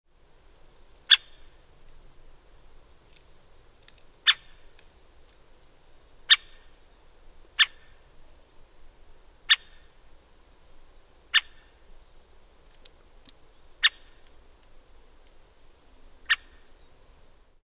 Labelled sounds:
Eurasian Three-toed Woodpecker (Picoides tridactylus)
- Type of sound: call
- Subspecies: alpinus
- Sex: female
- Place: Gmina Kościelisko (near Zakopane), tatrzański, małopolskie, Poland
- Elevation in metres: 1200
- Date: 2015-11-13 14:00